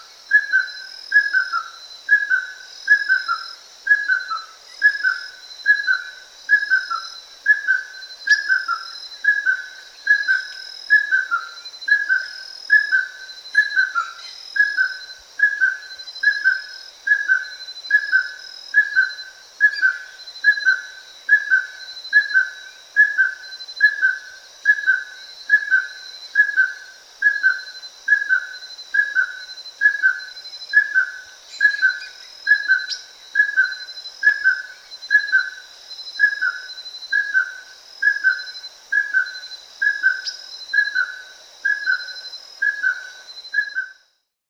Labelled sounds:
Chestnut-headed Crake (Rufirallus castaneiceps)
- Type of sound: duet